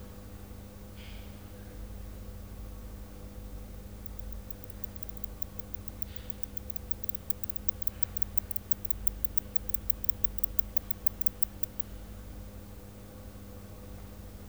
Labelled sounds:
Southern Saw-tailed Bush-cricket (Barbitistes fischeri)
- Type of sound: calling song
- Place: Provence, Le Destet, St. Mouries des AlpillesUmg. Arles, France
- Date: 1990-06-20